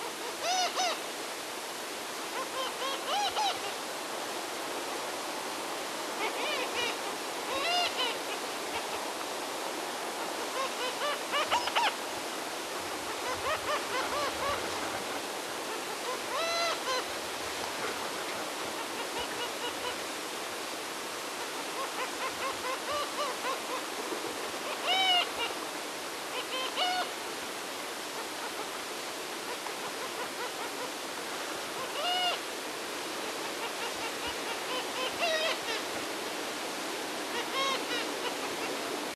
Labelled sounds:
Magellanic Woodpecker (Campephilus magellanicus)